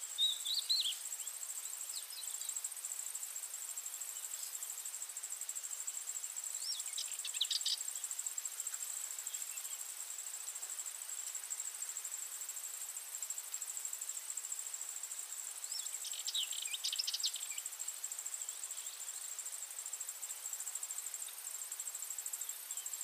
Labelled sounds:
Sardinian Warbler (Curruca melanocephala)